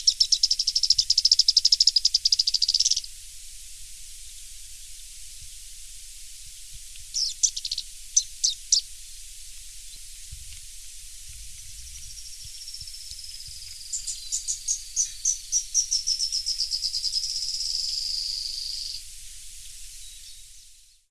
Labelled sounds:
Short-billed Canastero (Asthenes baeri)
- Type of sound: song